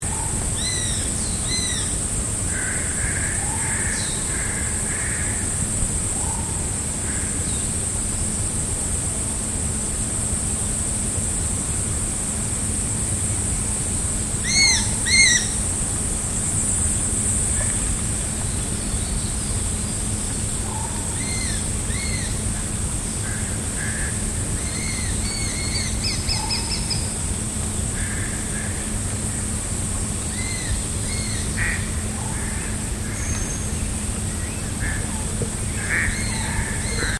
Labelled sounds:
Besra (Accipiter virgatus)
- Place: Mt Merapi, Java, Indonesia
- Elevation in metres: 950
- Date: 1995-11-13 5:20
- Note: two birds in forest plantation, also calling in flight